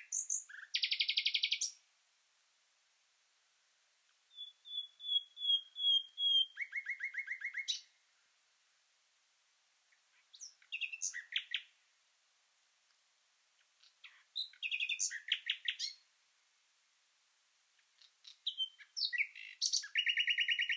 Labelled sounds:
Common Nightingale (Luscinia megarhynchos)
- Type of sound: song